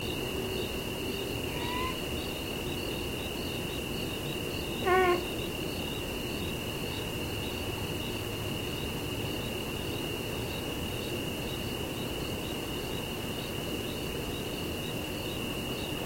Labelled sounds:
Great Horned Owl (Bubo virginianus)
- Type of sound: call
- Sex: female
- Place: East Loma Alta Drive, Altadena, Los Angeles County, California, United States
- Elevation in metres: 460
- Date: 2016-09-23 23:04
- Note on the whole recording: Begging and bill-snapping calls from at least three great horned owls that were vocalizing from different directions. There seemed to be an interaction between two of them that led to loud begging and bill snapping. Due to a bright outdoor light, I was unable to see what happened during this interaction. Some of the owl sounds saturated. Equipment: Sony PCM-M10 recorder, Sennheiser ME62 microphone, and a 22 inch Telinga parabola. Edits to the file: cropped. Noise from passing cars is audible. Recorded in a suburban neighborhood